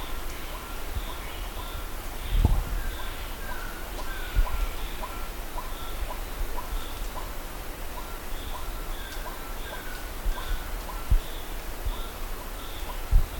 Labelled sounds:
Cauca Guan (Penelope perspicax)